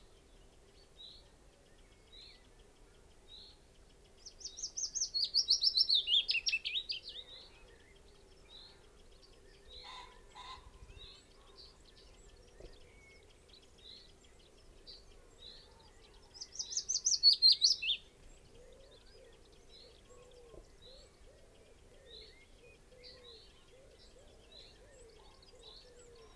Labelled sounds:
Willow Warbler (Phylloscopus trochilus)
- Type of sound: song